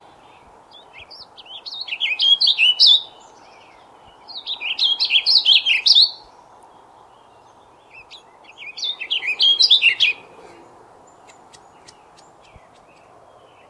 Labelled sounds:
Warbling Vireo (Vireo gilvus)
- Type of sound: call, song
- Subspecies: brewsteri
- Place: Sherwood Hills Resort, Cache County, Utah, United States
- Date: 2010-06-26 18:41